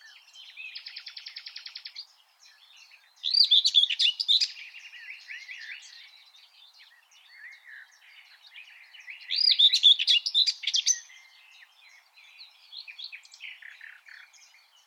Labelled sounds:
Common Whitethroat (Curruca communis)
- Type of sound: song